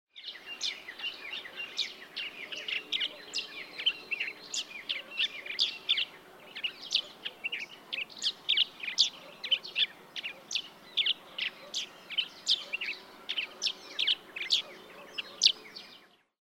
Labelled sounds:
Yellow-throated Sparrow (Gymnoris xanthocollis)
- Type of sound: song
- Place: Keoladeo National Park, Bharatpur, Rajasthan, India
- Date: 2019-04-06 06:30